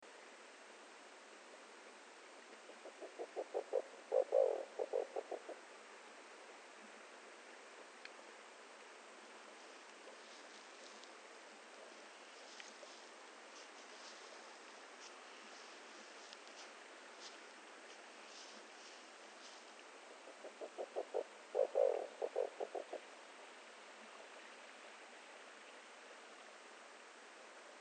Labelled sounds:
Rusty-barred Owl (Strix hylophila)
- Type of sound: song
- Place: Parna Caparaó, Alto Caparaó, Minas Gerais, Brazil
- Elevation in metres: 1870
- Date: 2014-07-04 23:00
- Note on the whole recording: Attraction for playback. Singing in the tree canopy in the cloud forest next to Macieira